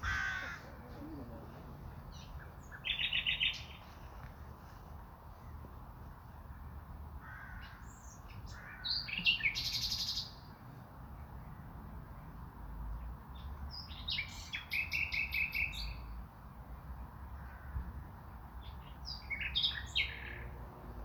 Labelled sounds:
Common Nightingale (Luscinia megarhynchos)
- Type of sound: song